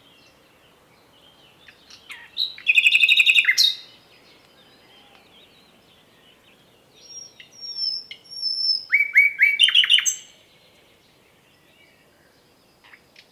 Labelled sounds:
Common Nightingale (Luscinia megarhynchos)
- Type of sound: song